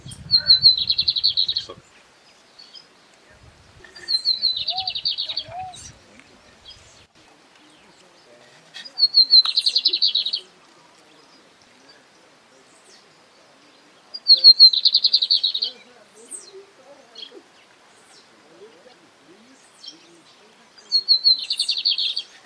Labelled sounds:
Lined Seedeater (Sporophila lineola)
- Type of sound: song
- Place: Sítio Pau Preto, Potengi-CE, Ceará, Brazil
- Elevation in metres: 550
- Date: 2019-01-05 8:20